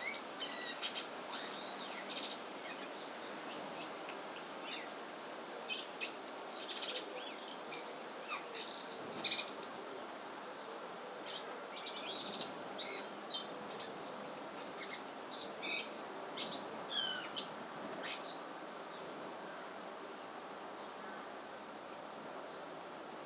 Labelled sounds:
Common Redstart (Phoenicurus phoenicurus)
- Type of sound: song